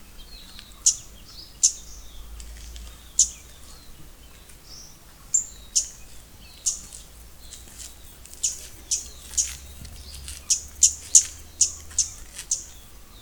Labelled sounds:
Nilgiri Flowerpecker (Dicaeum concolor)
- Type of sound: call
- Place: Kakkadampoyil, Malappuram, Kerala, India
- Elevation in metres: 650
- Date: 2015-12-13 09:33